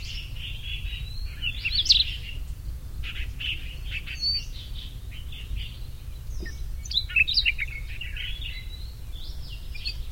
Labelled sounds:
Siberian Rubythroat (Calliope calliope)
- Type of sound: song